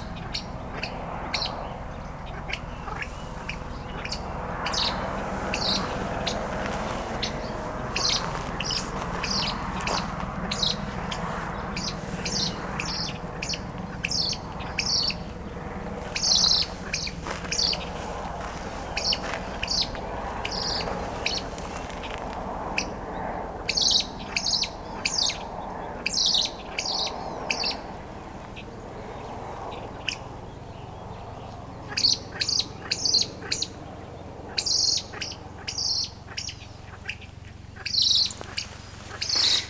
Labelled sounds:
Kalij Pheasant (Lophura leucomelanos)
- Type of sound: alarm call